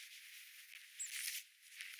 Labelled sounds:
Olive-backed Pipit (Anthus hodgsoni)
- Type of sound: call
- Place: Wageningen, Wageningen, Gelderland, Netherlands
- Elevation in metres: 10
- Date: 2017-12-26 14:14